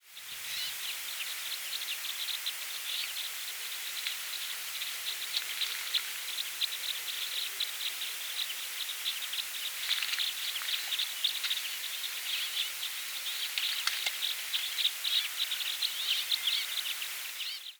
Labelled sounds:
Red Crossbill (Loxia curvirostra)
- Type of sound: flight call
- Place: Kullens fyr, Skåne län, Sweden
- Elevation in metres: 50
- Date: 2021-10-30 08:10